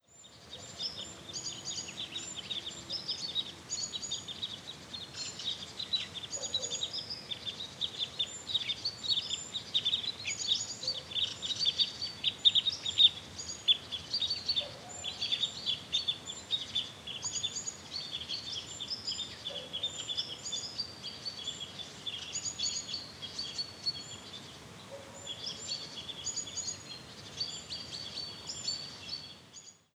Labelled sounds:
Parrot Crossbill (Loxia pytyopsittacus)
- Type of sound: flight call
- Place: Överrödå, Umeå, Västerbottens län, Sweden
- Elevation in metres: 280
- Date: 2022-07-04 08:00